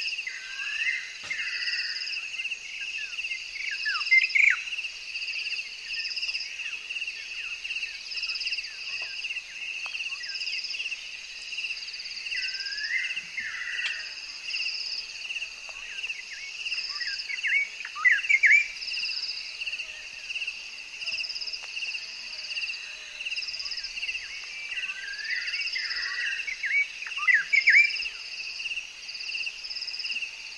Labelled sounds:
White-browed Robin-Chat (Cossypha heuglini)